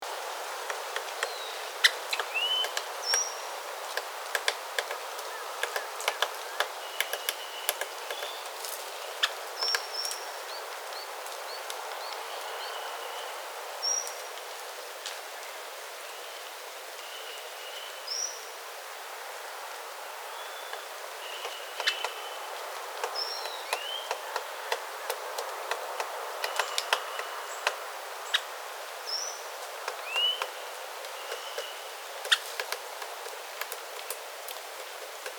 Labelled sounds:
Scarlet-backed Woodpecker (Veniliornis callonotus)
- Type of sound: call
- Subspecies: major
- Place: Jorupe reserve, east of Macará, Loja, Ecuador
- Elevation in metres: 600
- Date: 2007-12-17 10:30